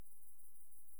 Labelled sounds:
Speckled Bush-cricket (Leptophyes punctatissima)
- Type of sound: calling song
- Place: Vaals, Vijlen, Groenenweg, Netherlands
- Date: 2017-09-01 22:00